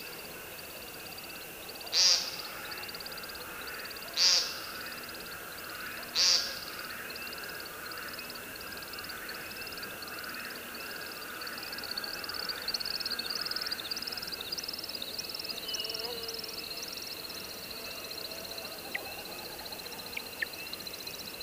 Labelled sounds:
American Woodcock (Scolopax minor)